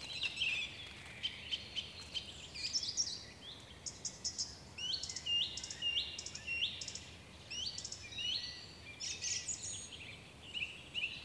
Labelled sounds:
Song Thrush (Turdus philomelos)
- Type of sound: song